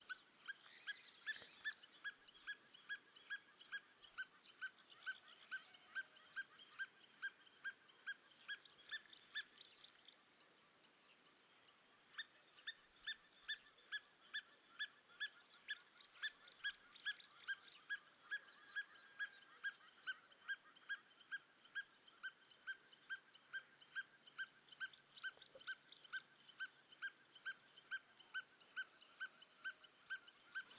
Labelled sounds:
Spur-winged Lapwing (Vanellus spinosus)
- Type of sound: alarm call
- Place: Lac Rose, Rufisque, Senegal
- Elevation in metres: 2
- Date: 2015-08-09 07:45